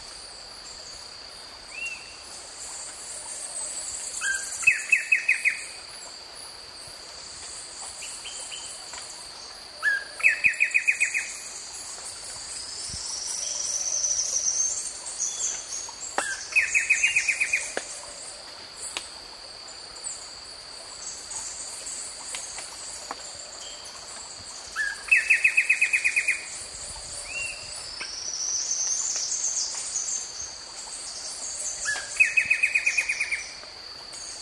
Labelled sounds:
Blackish Antbird (Cercomacroides nigrescens)
- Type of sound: song